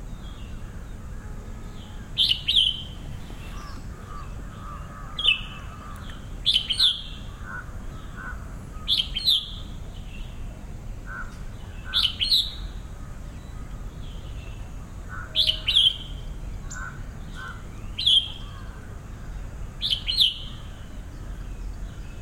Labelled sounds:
Red-whiskered Bulbul (Pycnonotus jocosus)
- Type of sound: call